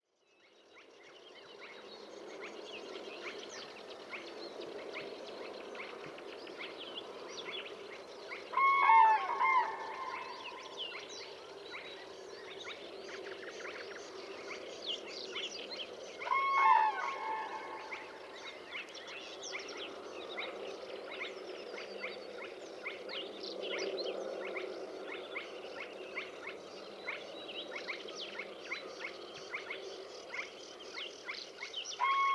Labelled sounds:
Common Crane (Grus grus)
- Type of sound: dawn song, duet
- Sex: female, male
- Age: adult
- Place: Angarnsjöängen, Vallentuna Municipality, Stockholms län, Sweden
- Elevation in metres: 10
- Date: 2022-05-20 02:30
- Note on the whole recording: Dawn call from wetland